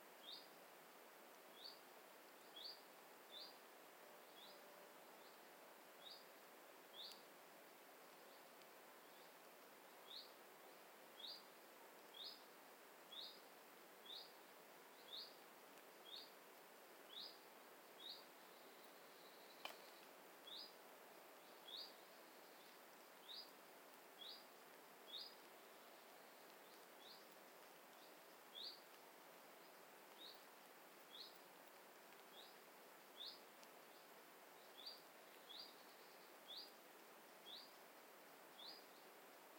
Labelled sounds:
Common Chiffchaff (Phylloscopus collybita)
- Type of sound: call